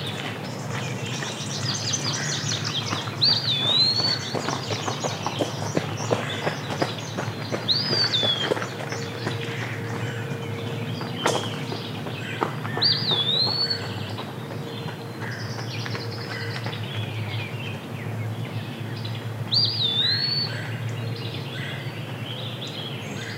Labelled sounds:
Eastern Wood Pewee (Contopus virens)
- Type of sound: song